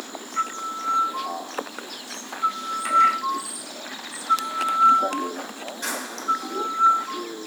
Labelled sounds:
Tropical Boubou (Laniarius major)
- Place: Arusha National Park Gate (near Tuvaila), Meru, Arusha Region, Tanzania
- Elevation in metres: 1400
- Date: 2023-04-23 09:00